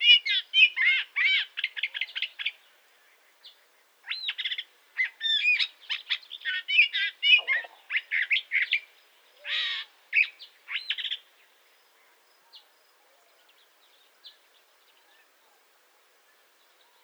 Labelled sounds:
Crissal Thrasher (Toxostoma crissale)
- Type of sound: song